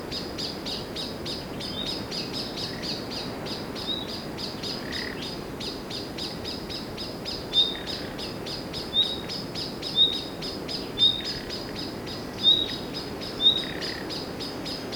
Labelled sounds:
Common Nightingale (Luscinia megarhynchos)
- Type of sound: alarm call, call
- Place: Vila Nova de Cacela (near Tavira), Vila Real de Santo António, Faro, Portugal
- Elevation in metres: 0
- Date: 2019-05-29 21:01